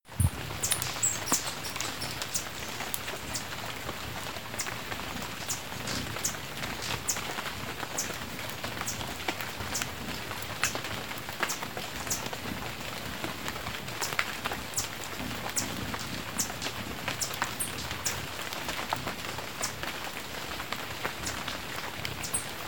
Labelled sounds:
Empress Brilliant (Heliodoxa imperatrix)
- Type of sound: call
- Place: La Mesenia, Jardín, Antioquia, Colombia
- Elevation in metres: 2100
- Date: 2017-11-17 11:50